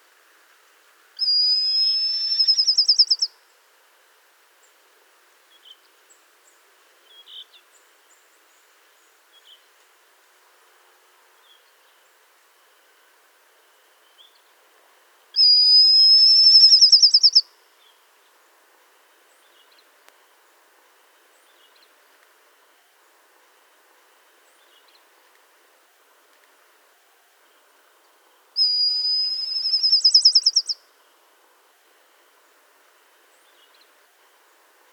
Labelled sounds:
White-rumped Hawk (Parabuteo leucorrhous)
- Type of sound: call